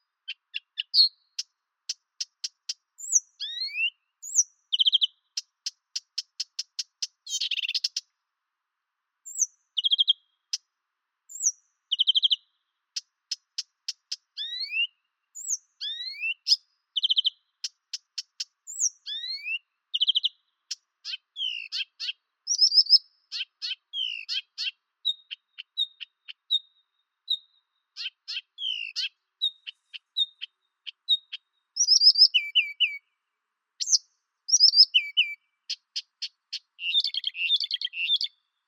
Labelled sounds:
Blyth's Reed Warbler (Acrocephalus dumetorum)
- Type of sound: song